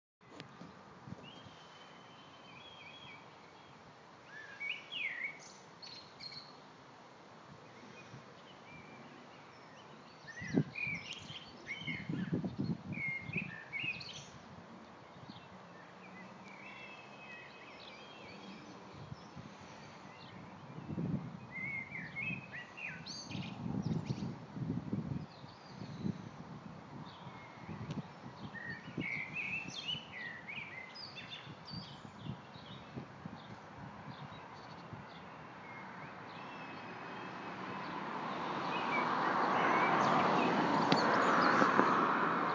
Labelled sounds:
Red Kite (Milvus milvus)
- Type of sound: call
- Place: South Oxfordshire District (near Crowmarsh Gifford), Oxfordshire, England, United Kingdom
- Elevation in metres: 50
- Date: 2016-05-19 19:00
- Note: A group of several red kites soaring over gardens next to houses, occasionally plummeting down to hunt